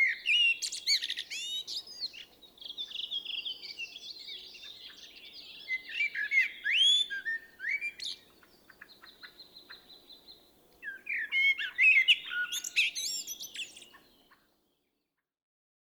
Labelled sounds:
Common Blackbird (Turdus merula)
- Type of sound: song